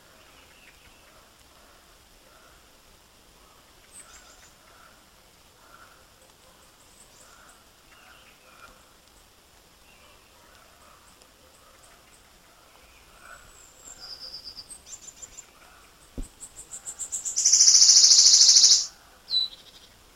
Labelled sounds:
Wood Warbler (Phylloscopus sibilatrix)